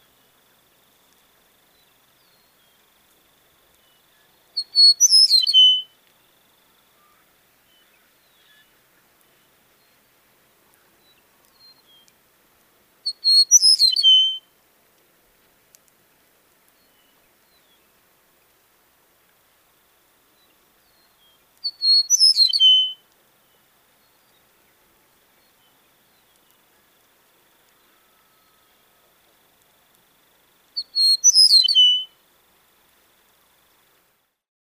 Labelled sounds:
Eastern Meadowlark (Sturnella magna)
- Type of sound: song